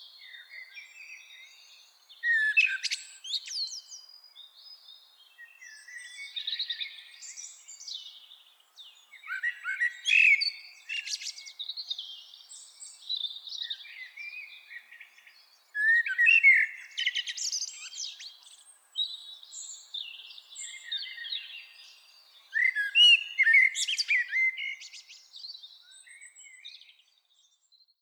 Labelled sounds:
Common Blackbird (Turdus merula)
- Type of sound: dawn song